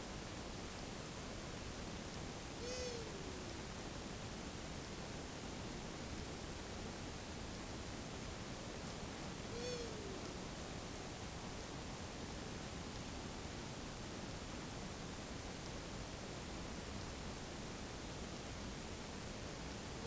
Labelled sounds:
Long-eared Owl (Asio otus)
- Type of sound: song